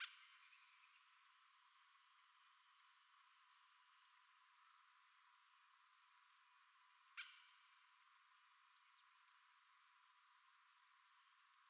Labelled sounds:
Cooper's Hawk (Accipiter cooperii)